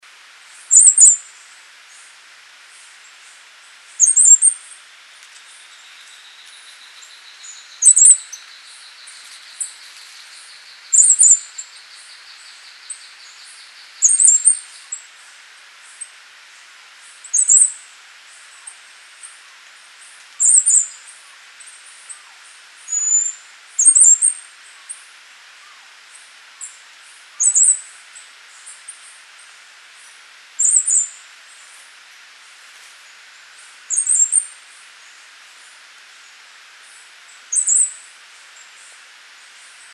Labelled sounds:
Wrenthrush (Zeledonia coronata)
- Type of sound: song
- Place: Savegre Mountain Lodge, Savegre Valley, San José, Costa Rica
- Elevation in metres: 2400
- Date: 2005-03-16 09:30